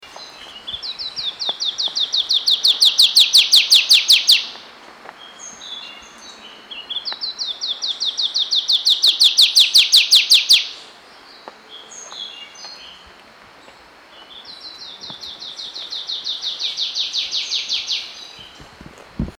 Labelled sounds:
Buff-rumped Warbler (Myiothlypis fulvicauda)
- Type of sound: song
- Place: Wilson Botanical Garden, Las Cruces, Puntaneras, Costa Rica
- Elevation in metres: 1200
- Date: 2019-07-26 07:00